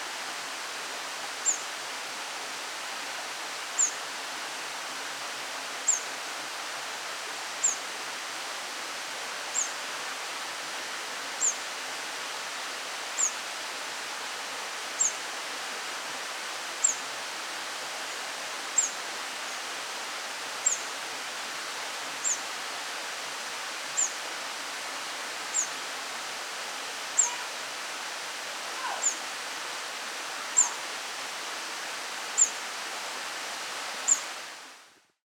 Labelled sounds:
Eurasian Wren (Troglodytes troglodytes)
- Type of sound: begging call